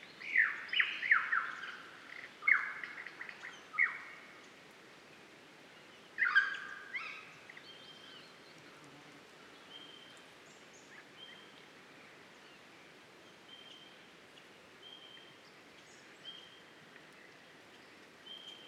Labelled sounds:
Superb Lyrebird (Menura novaehollandiae)
- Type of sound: song